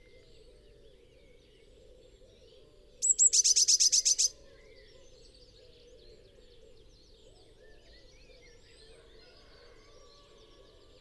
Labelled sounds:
Eurasian Blue Tit (Cyanistes caeruleus)
- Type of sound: call